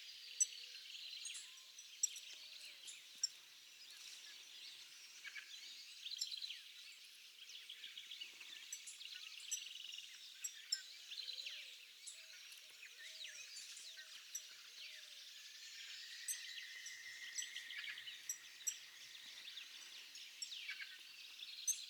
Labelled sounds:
Common Bush Tanager (Chlorospingus flavopectus)
- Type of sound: call